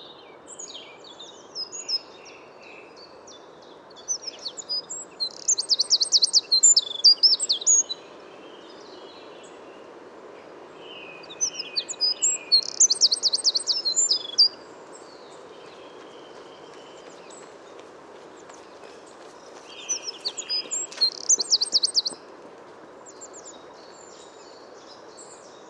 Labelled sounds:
Eurasian Wren (Troglodytes troglodytes)
- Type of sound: song